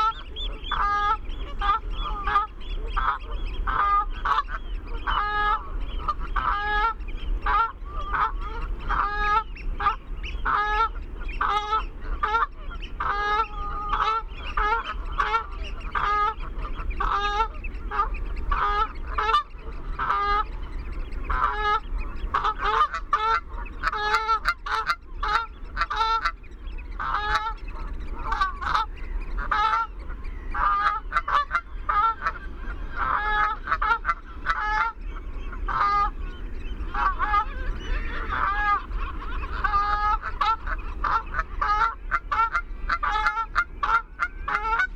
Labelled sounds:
Canada Goose (Branta canadensis)
- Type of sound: call